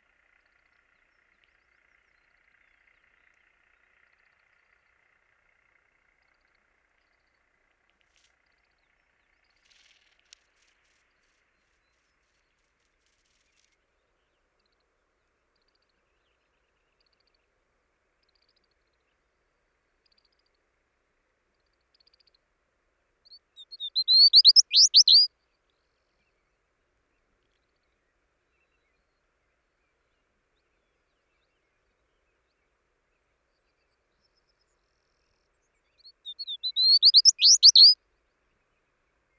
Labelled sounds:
Smith's Longspur (Calcarius pictus)
- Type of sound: song